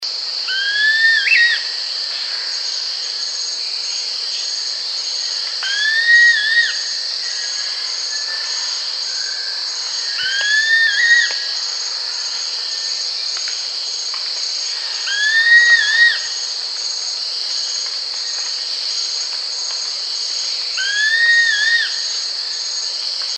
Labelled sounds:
Rufous-tailed Flatbill (Ramphotrigon ruficauda)
- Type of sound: song
- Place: TI Coatá-Laranjal, south of Borba, AM, Brazil
- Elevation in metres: 30
- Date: 2006-02-07 10:00